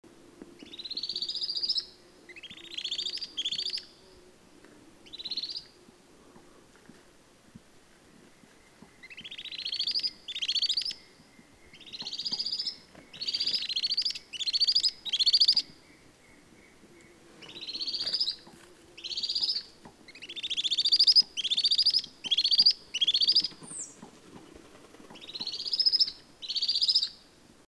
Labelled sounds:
White-chinned Thistletail (Asthenes fuliginosa)
- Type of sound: song
- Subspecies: plengei
- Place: trail from Cueva Blanca to Santa Barbara, PN Yanachaga-Chemillen, Pasco, Peru
- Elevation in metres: 3450
- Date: 2010-08-17 16:40